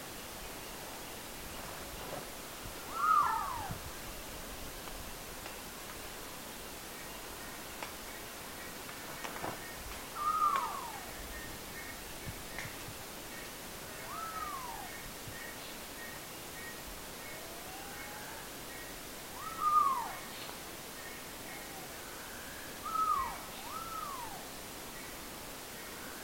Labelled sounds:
Bar-tailed Trogon (Apaloderma vittatum)
- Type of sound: call